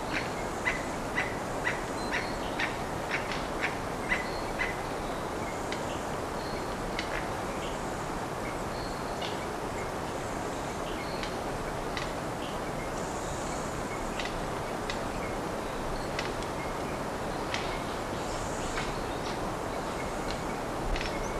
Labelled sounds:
Black-billed Mountain Toucan (Andigena nigrirostris)
- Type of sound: non vocal